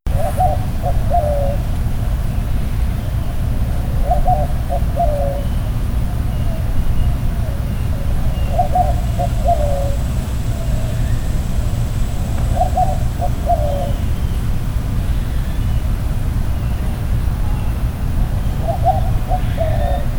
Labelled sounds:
White-winged Dove (Zenaida asiatica)
- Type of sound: song
- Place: Texas (near Houston), Harris County, Texas, United States
- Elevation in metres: 10
- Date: 2017-07-14 07:57